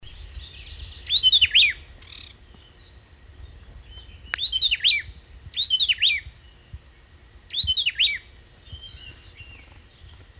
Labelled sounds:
Rufous-breasted Wren (Pheugopedius rutilus)
- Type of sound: call, song
- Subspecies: laetus
- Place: Magdalena: San Lorenzo ridge, Sierra Nevada de Santa Marta, Colombia
- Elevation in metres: 1200
- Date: 2007-02-23 16:50